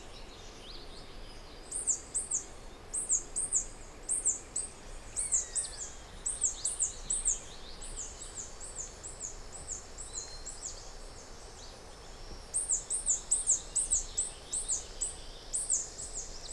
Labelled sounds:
White-chinned Sapphire (Chlorestes cyanus)
- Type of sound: song
- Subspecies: cyanus
- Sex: male
- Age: adult
- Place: Iguaí, Bahia, Brazil
- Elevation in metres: 950
- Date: 2023-10-19 09:38